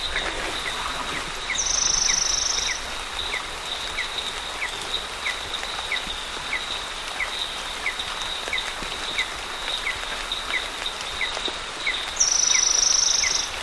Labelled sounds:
White-sided Flowerpiercer (Diglossa albilatera)
- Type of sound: song
- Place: Abra Patricia, San Martin, Peru
- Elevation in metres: 1800
- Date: 2014-05-17 07:00